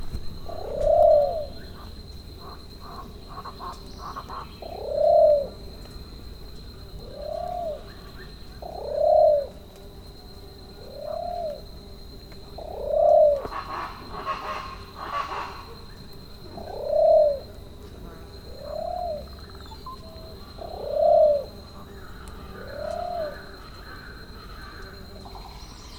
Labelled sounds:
Plumbeous Pigeon (Patagioenas plumbea)
- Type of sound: song
- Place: Coroico, La Paz, BO, Bolivia
- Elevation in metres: 1800
- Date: 2005-11-23 08:05
- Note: Habitat: Garden. Weather: ?. Perch height: 10m. Distance to observer: 15m. Id-ed by: Voice+Sight. Sex of main vocalizer: ?. Number vocalizing: 1